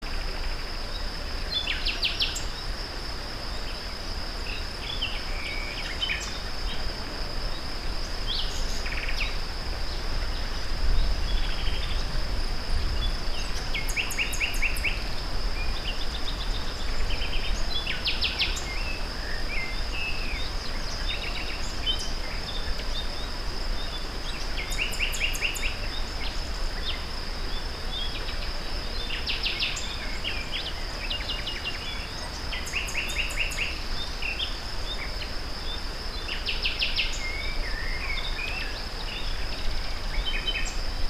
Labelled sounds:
Common Nightingale (Luscinia megarhynchos)
- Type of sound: song
- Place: Sierra de Segura, Jaén, Andalucía, Spain
- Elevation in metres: 1200
- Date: 2020-05-02 17:30